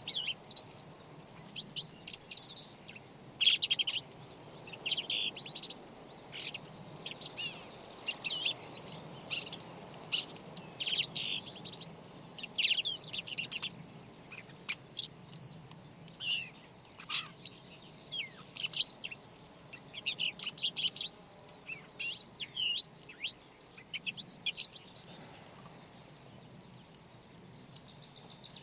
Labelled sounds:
Red-backed Shrike (Lanius collurio)